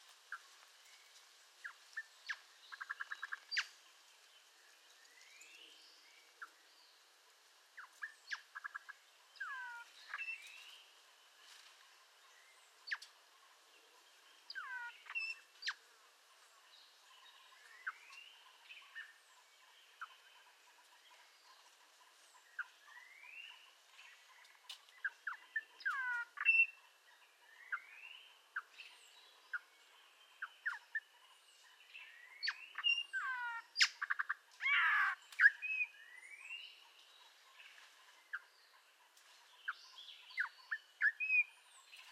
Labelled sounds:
Blue Mockingbird (Melanotis caerulescens)